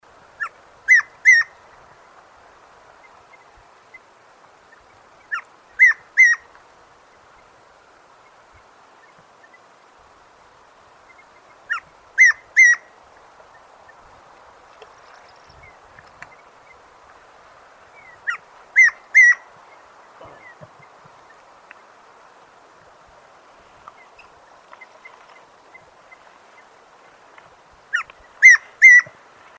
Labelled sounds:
Tawny Antpitta (Grallaria quitensis)
- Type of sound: song
- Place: Nevado del Ruiz NP (Las Brisas), Colombia
- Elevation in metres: 4100
- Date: 2014-03-12